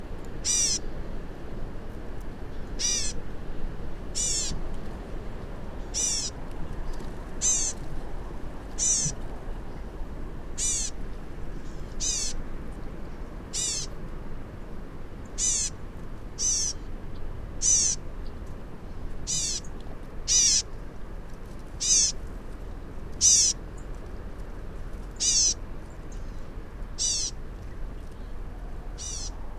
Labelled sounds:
White-lored Gnatcatcher (Polioptila albiloris)
- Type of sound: call
- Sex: male
- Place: Yautepec, arriba del camaron Oaxaca., Mexico
- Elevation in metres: 1400
- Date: 2016-02-27 16:00